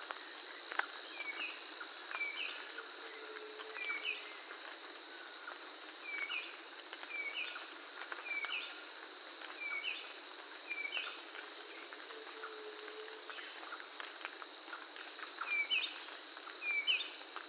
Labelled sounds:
Grey-collared Becard (Pachyramphus major)
- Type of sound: song